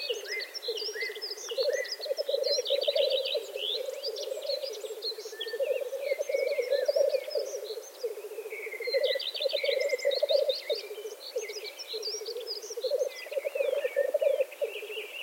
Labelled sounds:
Black Grouse (Lyrurus tetrix)
- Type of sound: song